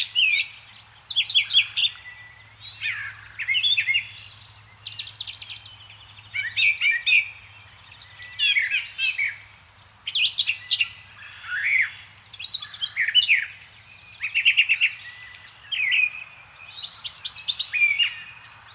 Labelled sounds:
Brown Thrasher (Toxostoma rufum)
- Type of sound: song